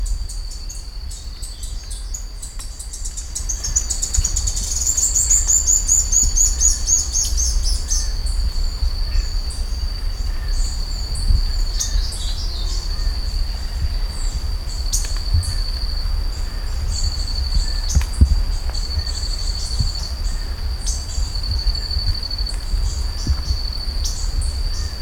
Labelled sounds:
Olive Spinetail (Cranioleuca obsoleta)
- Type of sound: call, song
- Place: PP Urugua-i, Misiones, Argentina
- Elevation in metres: 320
- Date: 2019-04-03 09:00